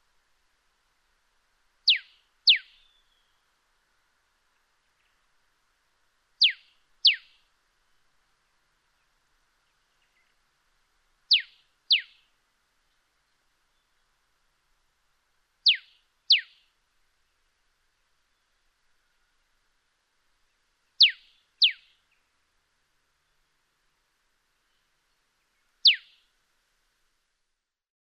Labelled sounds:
Eastern Yellow Robin (Eopsaltria australis)
- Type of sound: call